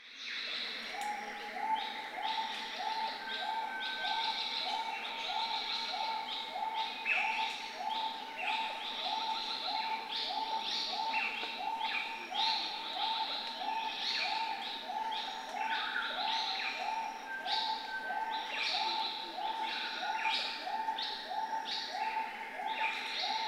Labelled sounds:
Wonga Pigeon (Leucosarcia melanoleuca)
- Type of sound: song
- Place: Rocky Creek Dam, Dunoon, New South Wales, Australia
- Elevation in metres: 190
- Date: 2015-10-17 08:00